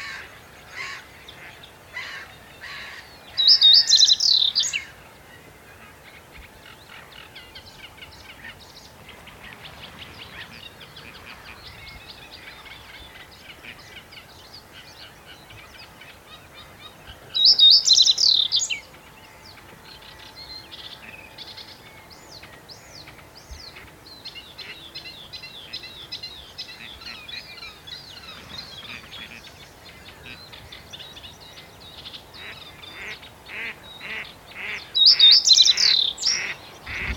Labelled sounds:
Common Reed Bunting (Emberiza schoeniclus)
- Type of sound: call